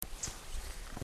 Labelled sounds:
Blackburnian Warbler (Setophaga fusca)
- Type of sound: call
- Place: RNA El Dorado, Sierra de Santa Marta, Magdalena, Colombia
- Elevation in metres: 1800